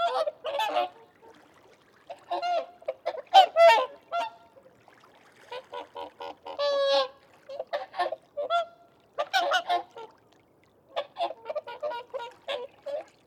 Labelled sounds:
Whooper Swan (Cygnus cygnus)
- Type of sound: call